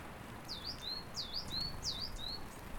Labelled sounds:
Coal Tit (Periparus ater)
- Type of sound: song
- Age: adult
- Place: Isle of Rum, Scotland, United Kingdom
- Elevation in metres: 10
- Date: 2021-01-31 10:44